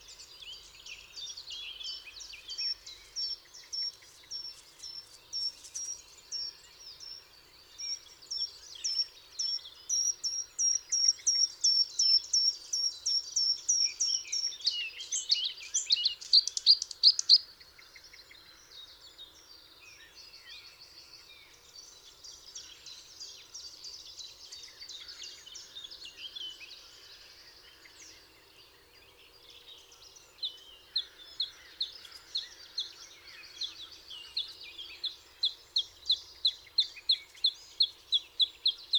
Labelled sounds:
Bluethroat (Luscinia svecica)
- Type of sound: song